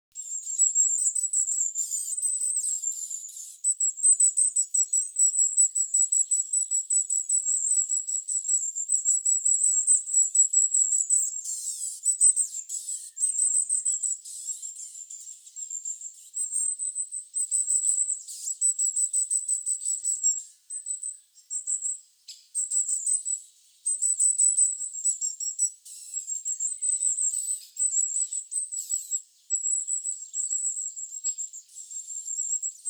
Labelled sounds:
Long-tailed Tit (Aegithalos caudatus)
- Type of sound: begging call
- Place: Frohnau, Berlin, north-eastern part, Germany
- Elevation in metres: 50
- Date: 2021-06-09 19:00